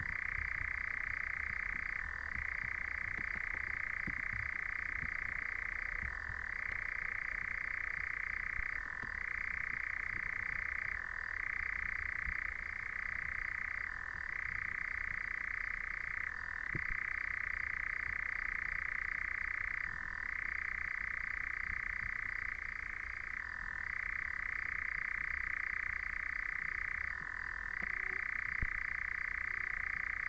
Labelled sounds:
European Nightjar (Caprimulgus europaeus)
- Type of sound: song
- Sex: male
- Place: Gmina Żytno (near Ewina), radomszczański, województwo łódzkie, Poland
- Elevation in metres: 240
- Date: 2019-06-07 21:30